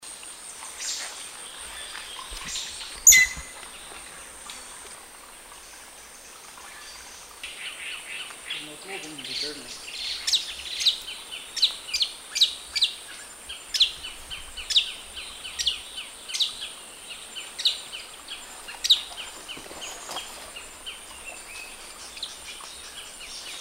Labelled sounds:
Bernier's Vanga (Oriolia bernieri)
- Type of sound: call
- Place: Chez Arol, Masoala NP, Madagascar
- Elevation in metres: 200
- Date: 2013-12-06 08:00